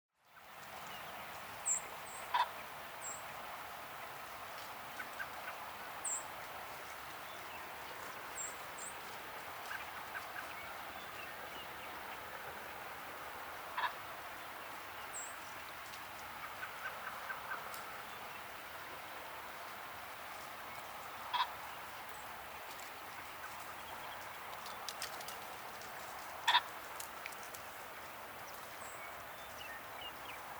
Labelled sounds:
Common Pheasant (Phasianus colchicus)
- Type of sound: call
- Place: Blue Mounds State Park (near Luverne), Rock County, Minnesota, United States
- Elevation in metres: 460
- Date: 2014-10-11 08:33
- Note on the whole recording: weedy, grassy area